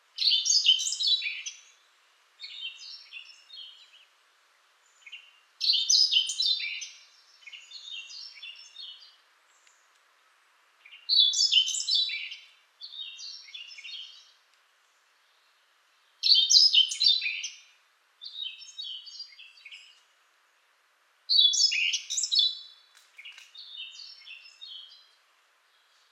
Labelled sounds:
Orange-billed Nightingale-Thrush (Catharus aurantiirostris)
- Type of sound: song